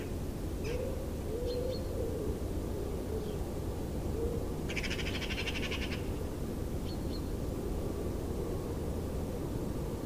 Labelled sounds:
Eurasian Magpie (Pica pica)
- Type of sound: call
- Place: Roosendaal, Roosendaal, Noord-Brabant, Netherlands
- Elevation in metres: 10
- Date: 2020-09-13 08:31